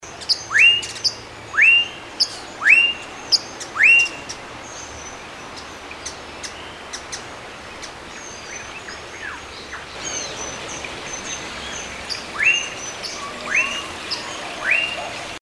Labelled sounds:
Melodious Blackbird (Dives dives)
- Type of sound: song
- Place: Hotel Bougainvillea, San Jose, Costa Rica
- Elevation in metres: 1200
- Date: 2012-06-29